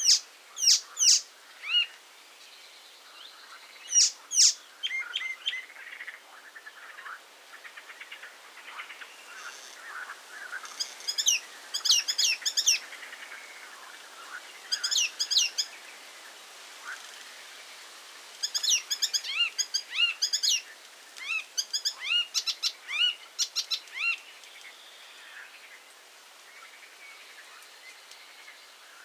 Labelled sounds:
Icterine Warbler (Hippolais icterina)
- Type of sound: song